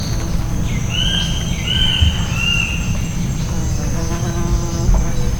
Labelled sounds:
Blue-black Kingfisher (Todiramphus nigrocyaneus)
- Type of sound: song
- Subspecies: nigrocyaneus
- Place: Agats, Papua, Indonesia
- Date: 2010-10-30 06:53